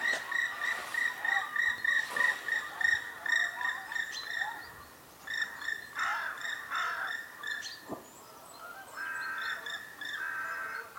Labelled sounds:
Black Woodpecker (Dryocopus martius)
- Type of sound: flight call
- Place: Kalmthout, Antwerpen, Vlaanderen, Belgium
- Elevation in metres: 20
- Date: 2020-10-11 02:00